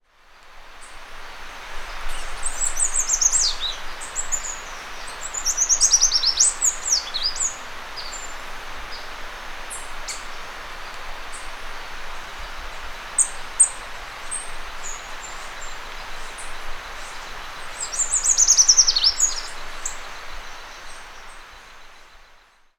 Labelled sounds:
Choco Vireo (Vireo masteri)
- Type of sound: song
- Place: Las Tangaras, Colombia
- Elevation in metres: 1900